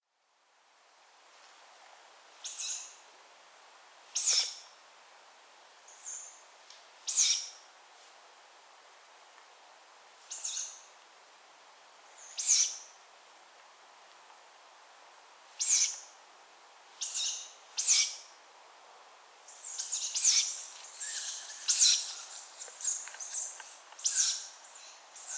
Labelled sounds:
Tawny Owl (Strix aluco)
- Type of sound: begging call
- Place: Velp, Rheden, Gelderland, Netherlands
- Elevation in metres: 90
- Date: 2014-05-20 22:50
- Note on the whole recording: Begging fledglings, at least 3 birds. Recording modified slightly: some high pass filtering (< 750 Hz), some noise removal (4 dB)